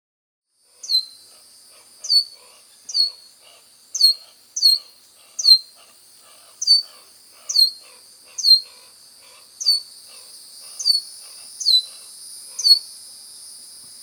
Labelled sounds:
Red-winged Blackbird (Agelaius phoeniceus)
- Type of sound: call, flight call
- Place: Green Cay Wetlands, Boynton Beach, Florida, United States
- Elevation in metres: 10
- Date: 2014-07-11 10:21